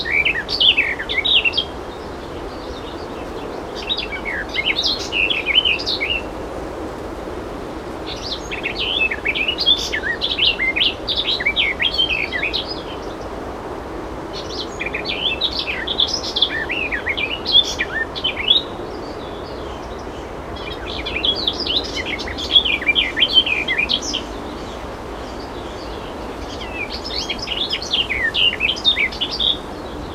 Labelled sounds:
Garden Warbler (Sylvia borin)
- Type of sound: song